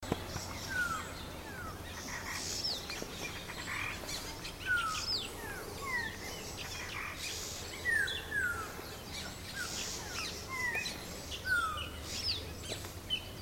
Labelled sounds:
Spot-winged Grosbeak (Mycerobas melanozanthos)
- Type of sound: call
- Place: Nobding, Bhutan
- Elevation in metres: 2600
- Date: 2015-06-11 10:30